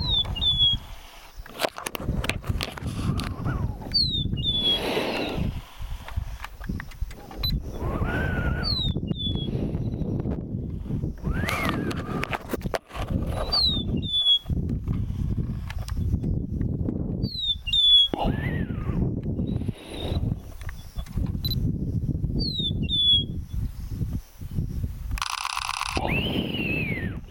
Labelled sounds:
Rufous-naped Lark (Mirafra africana)